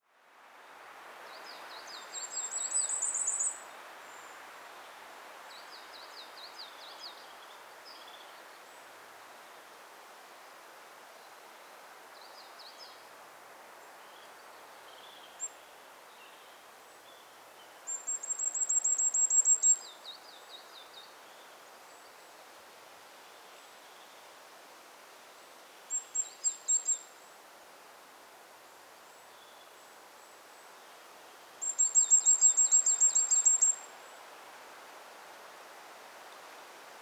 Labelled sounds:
Common Firecrest (Regulus ignicapilla)
- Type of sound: call, song
- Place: Saint-Agnan-en-Vercors, Drôme, Rhône-Alpes, France
- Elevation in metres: 1500
- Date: 2015-06-19 17:00